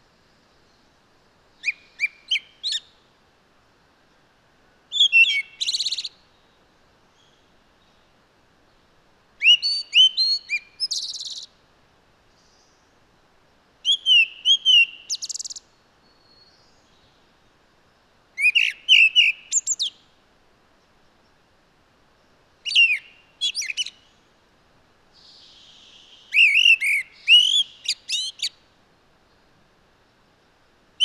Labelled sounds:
Grey-winged Blackbird (Turdus boulboul)
- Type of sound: song